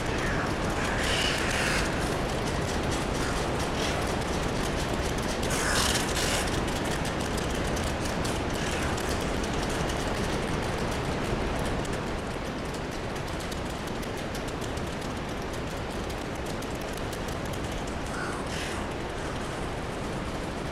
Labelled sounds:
Oilbird (Steatornis caripensis)